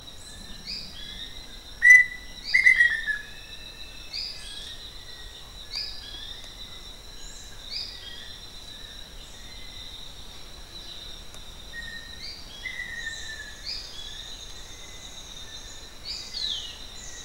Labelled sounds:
Black-faced Antthrush (Formicarius analis)
- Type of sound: song
- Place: Cerro Humo, Sucre 600 -, Venezuela
- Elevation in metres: 900
- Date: 2003-07-30 08:30